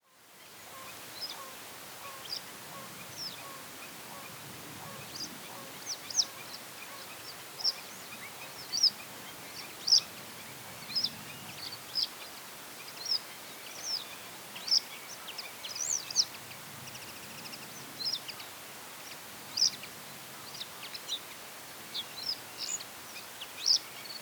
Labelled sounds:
Western Yellow Wagtail (Motacilla flava)
- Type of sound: call
- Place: Salinas da Ribeira do Almargem, Tavira, Faro, Portugal
- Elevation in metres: 0
- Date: 2022-03-26 18:34